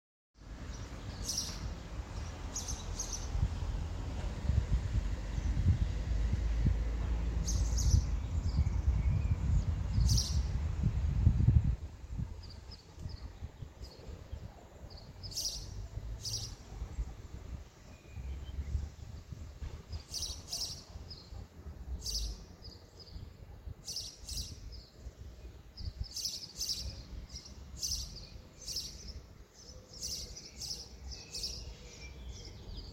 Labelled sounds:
Italian Sparrow (Passer italiae)
- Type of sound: song
- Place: Paola (near Sotterra), Provincia di Cosenza, Calabria, Italy
- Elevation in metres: 70
- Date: 2022-06-11 14:55